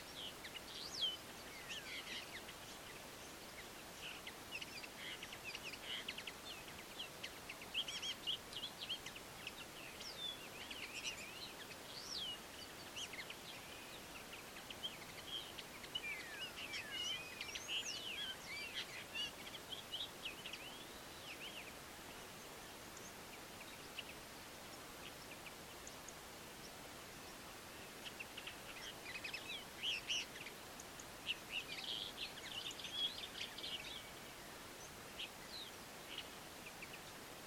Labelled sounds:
Common Linnet (Linaria cannabina)